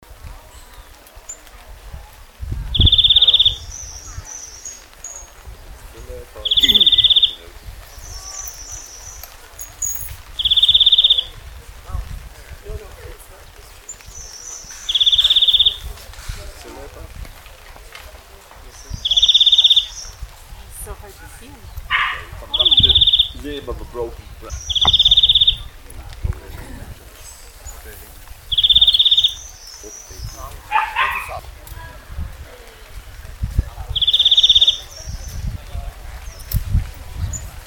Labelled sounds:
Chestnut-vented Nuthatch (Sitta nagaensis)
- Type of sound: call
- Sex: male
- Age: adult
- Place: Doi Angkhang, Fang, Chiang Mai, Thailand
- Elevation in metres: 1400
- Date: 2024-01-25 09:00